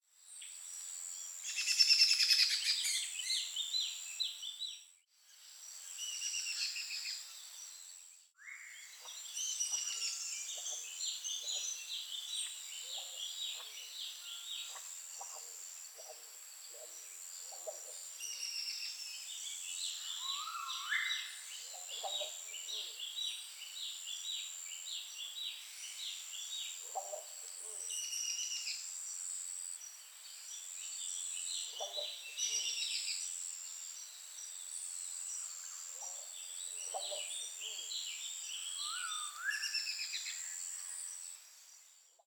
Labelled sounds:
Dusky Myzomela (Myzomela obscura)
- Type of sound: call
- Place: Iron Range NP, Queensland, Australia
- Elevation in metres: 40
- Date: 2013-07-23 6:30
- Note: Recorded at dawn in Iron Range NP. Recording modified slightly: high pass filtering (< 1000 Hz and some extra filtering < 1500 Hz), some noise removal, amplifying. Some intervals shortened; from 0:08, natural interval